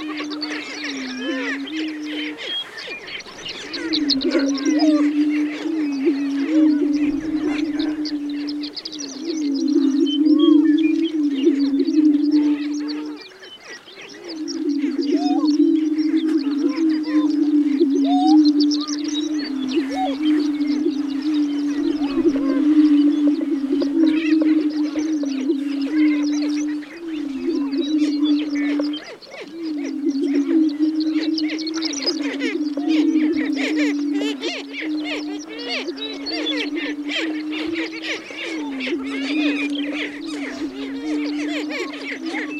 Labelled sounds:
Greater Prairie Chicken (Tympanuchus cupido)